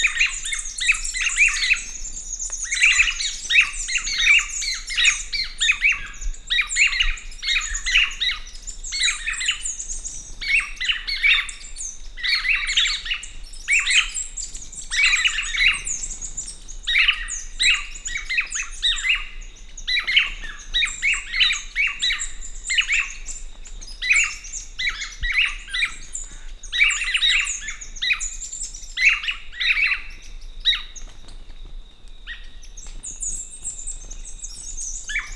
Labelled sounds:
Blue Manakin (Chiroxiphia caudata)
- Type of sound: song